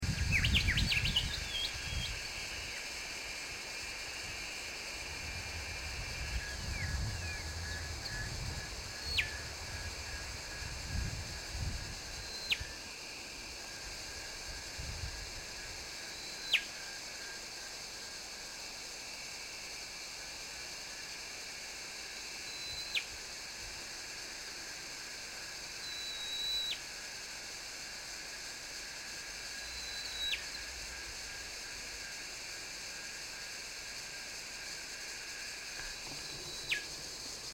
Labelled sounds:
Rufous Whistler (Pachycephala rufiventris)
- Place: Woodlands Historic Park. (near Greenvale), City of Hume, Victoria, Australia
- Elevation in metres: 140
- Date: 2020-12-13 12:30
- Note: A bird calling from a eucalypt with cicadas also calling